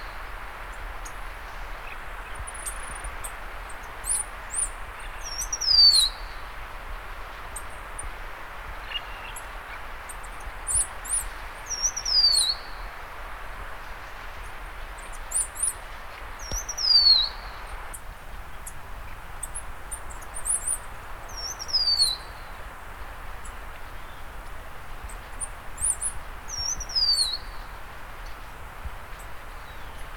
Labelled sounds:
Chestnut-bellied Mountain Tanager (Dubusia castaneoventris)
- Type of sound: song